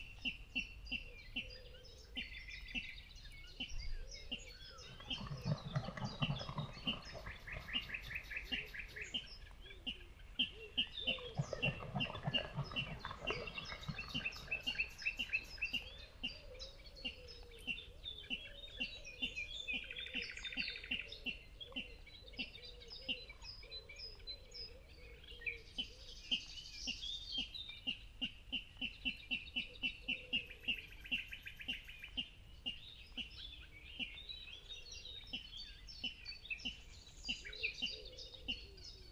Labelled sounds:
Water Rail (Rallus aquaticus)
- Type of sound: song
- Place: Oder-Spree (near Tauche), Brandenburg, Germany
- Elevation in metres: 40
- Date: 2020-05-09 07:43